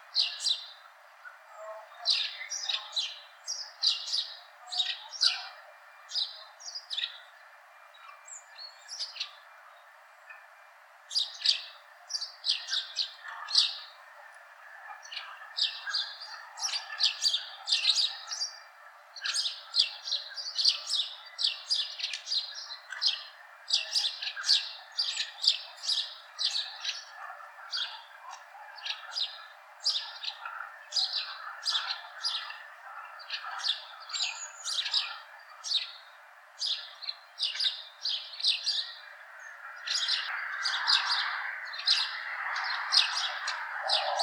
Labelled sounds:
Eurasian Tree Sparrow (Passer montanus)
- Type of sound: song